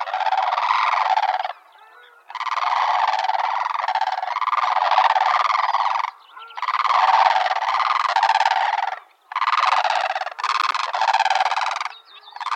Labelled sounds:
Blue Crane (Grus paradisea)
- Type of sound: flight call